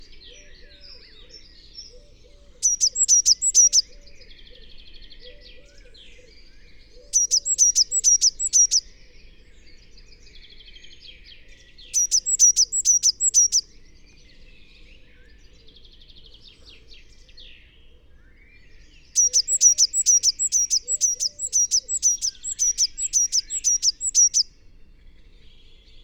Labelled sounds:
Eurasian Blue Tit (Cyanistes caeruleus)
- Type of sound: call
- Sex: male
- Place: Ryedale District (near Helperthorpe), North Yorkshire, England, United Kingdom
- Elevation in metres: 80
- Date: 2014-04-08 05:58